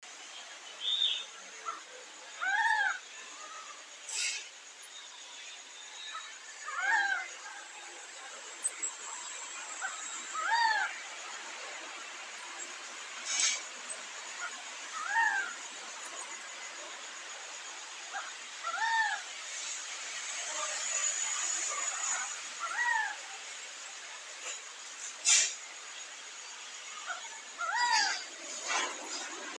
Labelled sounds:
Burrowing Owl (Athene cunicularia)
- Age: adult
- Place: Los Esteros (near Manta), Manta, Manabí, Ecuador
- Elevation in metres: 20
- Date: 2021-12-30 19:47